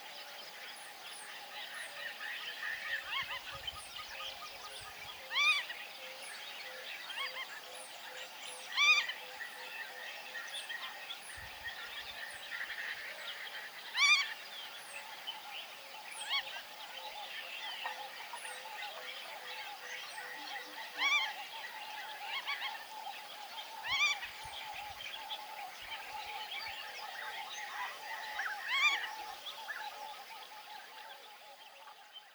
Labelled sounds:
African Wattled Lapwing (Vanellus senegallus)
- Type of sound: call